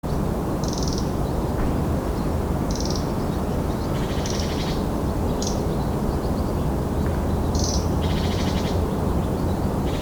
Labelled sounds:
Red-breasted Flycatcher (Ficedula parva)
- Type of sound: call
- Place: Cheboksary, gorod Cheboksary, Chuvash Republic, Russian Federation
- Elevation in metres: 160
- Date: 2019-09-01 17:00